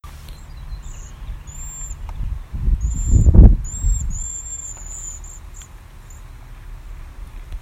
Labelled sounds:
Cedar Waxwing (Bombycilla cedrorum)
- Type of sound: call
- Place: Houston Lake @ South Corder, United States
- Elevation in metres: 120
- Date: 2018-03-27 14:30